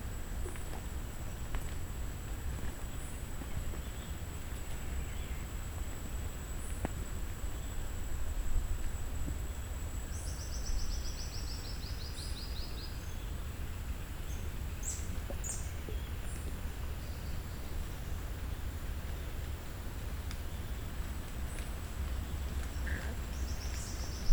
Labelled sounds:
White-browed Gnatcatcher (Polioptila bilineata)